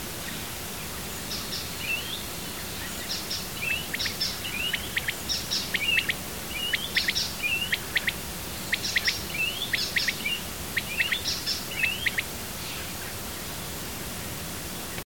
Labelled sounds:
Common Quail (Coturnix coturnix)
- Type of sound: Song